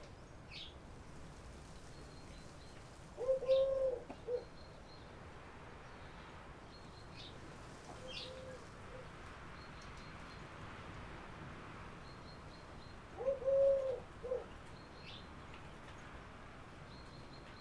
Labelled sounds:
Eurasian Collared Dove (Streptopelia decaocto)
- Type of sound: call